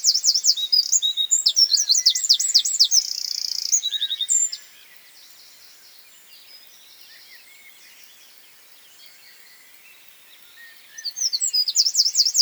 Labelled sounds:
Eurasian Wren (Troglodytes troglodytes)
- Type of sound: song